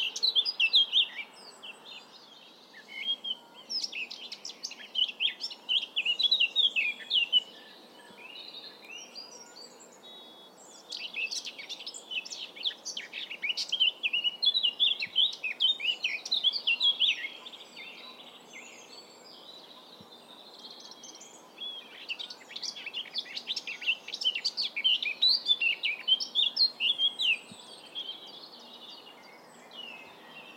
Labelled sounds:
Eurasian Blackcap (Sylvia atricapilla)
- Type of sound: song